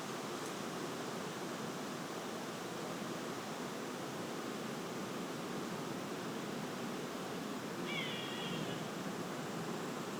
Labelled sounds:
Common Buzzard (Buteo buteo)
- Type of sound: begging call